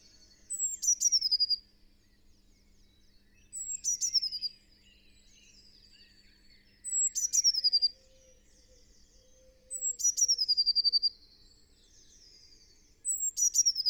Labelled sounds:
Eurasian Blue Tit (Cyanistes caeruleus)
- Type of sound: song